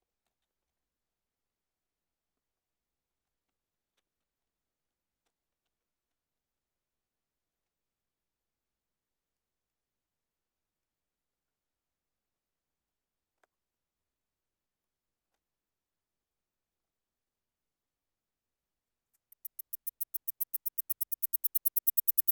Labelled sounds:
Martinez's Saddle Bush-cricket (Platystolus martinezii)
- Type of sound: calling song